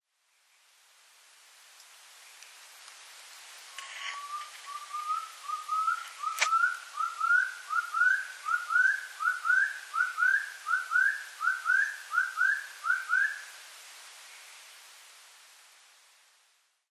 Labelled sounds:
Hill Partridge (Arborophila torqueola)
- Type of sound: song
- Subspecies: torqueola
- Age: adult
- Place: Mount Victoria, Myanmar
- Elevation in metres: 2800
- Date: 2012-12-10 10:00